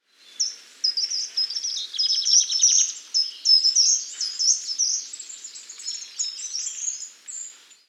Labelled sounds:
Short-toed Treecreeper (Certhia brachydactyla)
- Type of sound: call, song
- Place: Serranía de Ronda (near Parauta), Málaga, Andalucía, Spain
- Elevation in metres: 1200
- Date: 2016-03-24 09:00